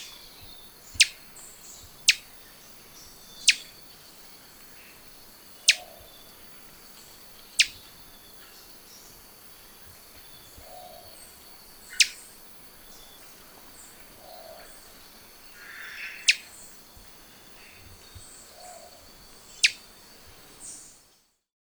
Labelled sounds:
Black-throated Brilliant (Heliodoxa schreibersii)
- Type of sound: call